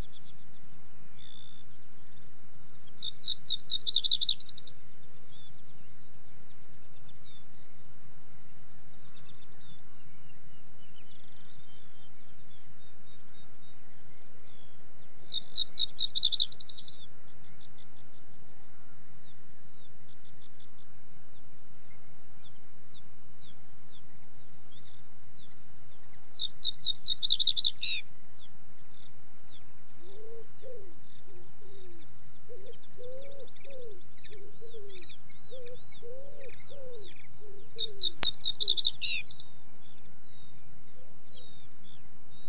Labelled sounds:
Common Reed Bunting (Emberiza schoeniclus)
- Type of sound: song